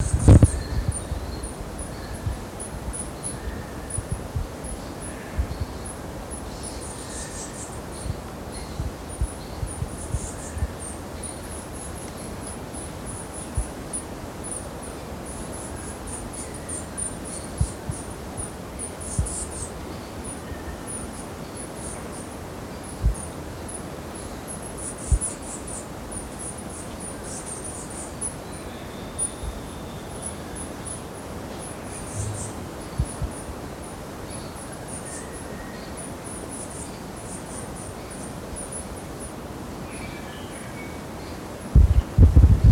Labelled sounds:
Rifleman (Acanthisitta chloris)
- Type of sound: song
- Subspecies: chloris
- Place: Ulva I., Stewart Island, New Zealand
- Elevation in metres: 20
- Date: 2010-02-16 11:30